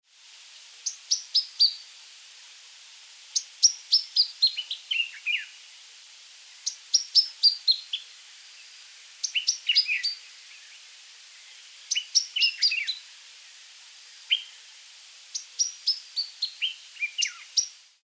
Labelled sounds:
Ashy Flycatcher (Muscicapa caerulescens)
- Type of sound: call
- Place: North Swaka Forest Reserve, Mkushi, Central Province, Zambia
- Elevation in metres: 1200
- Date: 2020-05-27